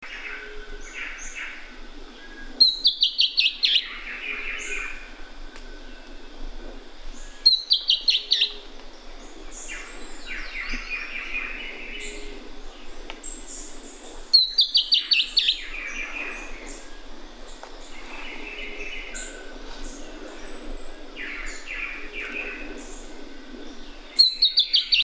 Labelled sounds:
Bertoni's Antbird (Drymophila rubricollis)
- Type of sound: song
- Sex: male
- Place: São Luiz do Paraitinga, São Paulo, Brazil
- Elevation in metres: 1000
- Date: 2011-11-02 07:30